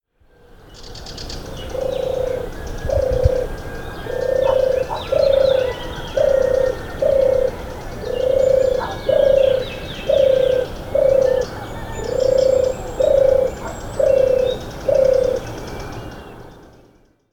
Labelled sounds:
European Turtle Dove (Streptopelia turtur)
- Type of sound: song
- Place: Sa Cabaneta, Illes Balears, Spain
- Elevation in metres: 90
- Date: 2020-05-30 06:55
- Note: Unfiltered. Natural song